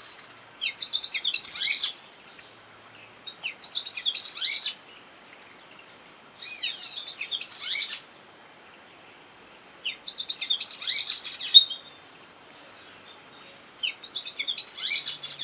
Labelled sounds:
Purple-throated Euphonia (Euphonia chlorotica)
- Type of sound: song